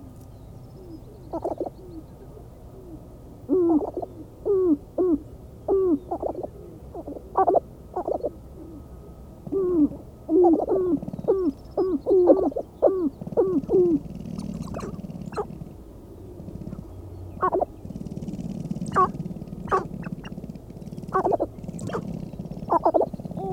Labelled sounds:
Sharp-tailed Grouse (Tympanuchus phasianellus)